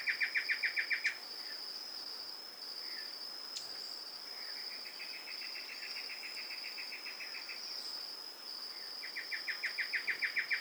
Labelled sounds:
Black-hooded Antwren (Formicivora erythronotos)
- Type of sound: song